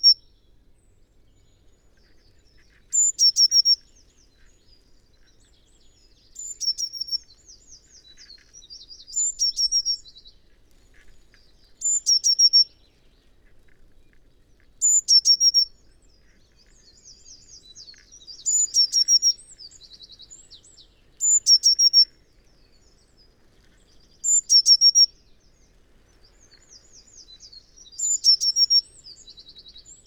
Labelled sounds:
Eurasian Blue Tit (Cyanistes caeruleus)
- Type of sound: call